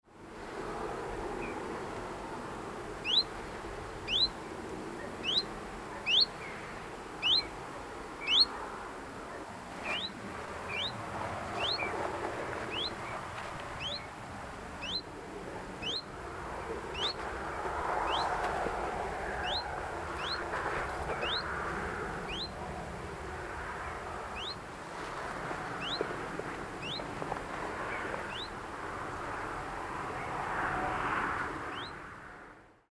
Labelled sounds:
Eurasian Dotterel (Charadrius morinellus)
- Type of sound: flight call
- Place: Isle of Skye Quarry, Holmfirth, West Yorkshire, England, United Kingdom
- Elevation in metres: 440
- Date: 2015-09-09 09:10